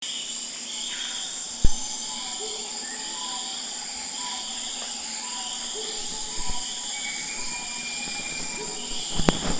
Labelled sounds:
Marbled Wood Quail (Odontophorus gujanensis)
- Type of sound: song
- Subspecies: gujanensis
- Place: Cujubim, Rondônia, Brazil
- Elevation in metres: 110
- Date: 2014-11-06 06:30
- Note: FCF1204 - Fonoteca Casa da Floresta